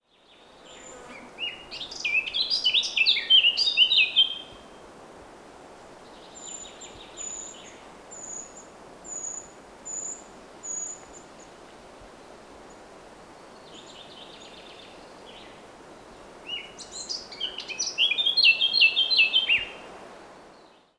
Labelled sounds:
Eurasian Blackcap (Sylvia atricapilla)
- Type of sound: song
- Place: Saint-Agnan-en-Vercors, Drôme, Rhône-Alpes, France
- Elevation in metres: 1300
- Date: 2015-06-19 15:30